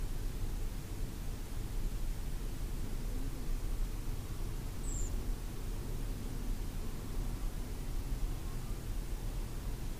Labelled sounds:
Redwing (Turdus iliacus)
- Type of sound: nocturnal flight call
- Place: Nieuwvliet, Sluis, Zeeland, Netherlands
- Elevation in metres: 0
- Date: 2021-10-23 22:43